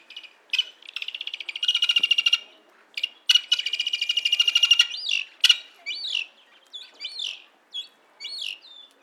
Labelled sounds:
Vulturine Guineafowl (Acryllium vulturinum)
- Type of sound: call, song
- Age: adult
- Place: Mpala Research Centre, Kenya
- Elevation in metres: 1700
- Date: 2022-08-26 16:30